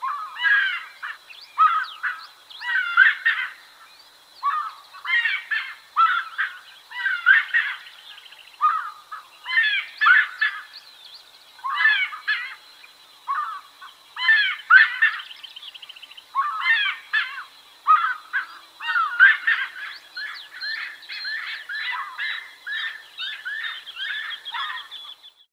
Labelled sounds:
Giant Wood Rail (Aramides ypecaha)
- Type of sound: song